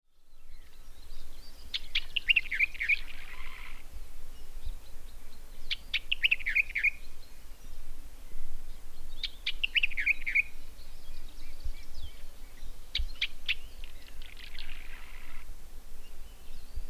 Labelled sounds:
African Yellow Warbler (Iduna natalensis)
- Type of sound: song
- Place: Sphinx, above Monk's Cowl, Drakensberg, KwaZulu-Natal, South Africa
- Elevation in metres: 1700
- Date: 2015-11-23 09:00
- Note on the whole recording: Bird singing for a long period in close proximity to roosting group of Greater Striped Swallows (lower, rattling trill sounds). In dense scrub (bushes, ferns, tall grass, small trees) along a small drainage line on a mountain slope